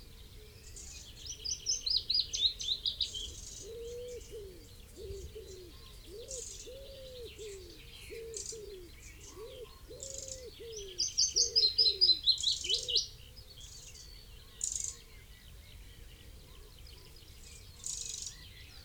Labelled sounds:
Willow Warbler (Phylloscopus trochilus)